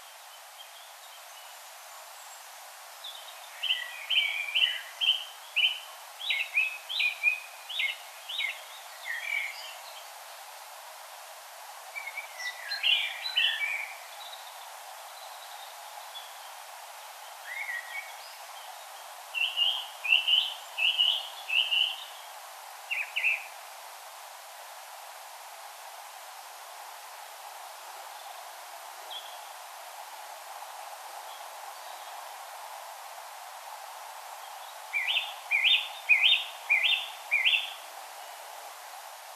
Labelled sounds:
Song Thrush (Turdus philomelos)
- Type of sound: song